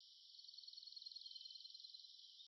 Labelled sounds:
Dark-eyed Junco (Junco hyemalis)
- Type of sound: song
- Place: Kenora, Unorganized, Kenora District, Ontario, Canada
- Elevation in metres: 380
- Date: 2013-05-25 05:47
- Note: Would like to confirm species identity. Bird recorded singing in a treed fen adjacent to open marsh